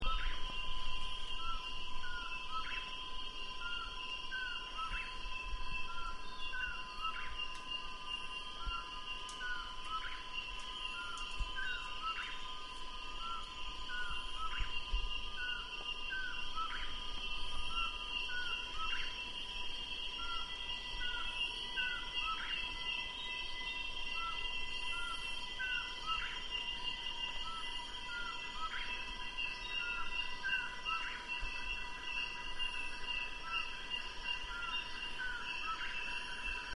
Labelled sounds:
Large-headed Flatbill (Ramphotrigon megacephalum)
- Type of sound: song
- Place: Cristalino Jungle Lodge, MT, Brazil
- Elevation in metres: 260
- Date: 2011-09-12 05:23
- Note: Pre-dawn song. Terra firme forest